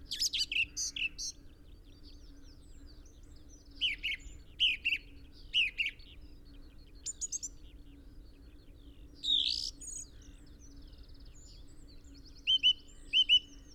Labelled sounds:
Song Thrush (Turdus philomelos)
- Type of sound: song